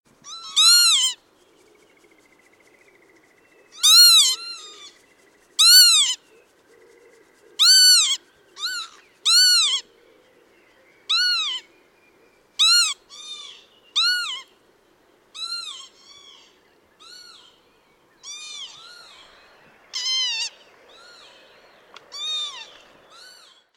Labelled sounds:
Northern Lapwing (Vanellus vanellus)
- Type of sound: alarm call, call
- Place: Kvelia, Lierne, Trøndelag, Norway
- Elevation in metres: 320
- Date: 2020-06-21 23:40